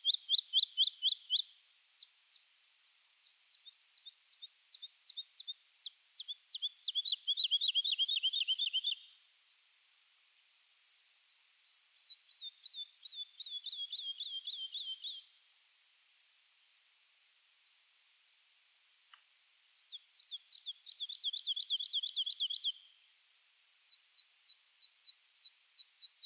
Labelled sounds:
Woodlark (Lullula arborea)